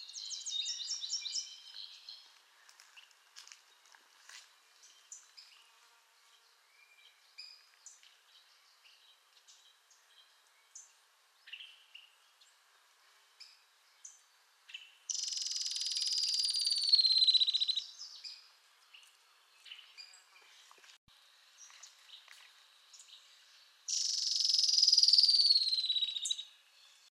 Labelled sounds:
White-striped Woodcreeper (Lepidocolaptes leucogaster)
- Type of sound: song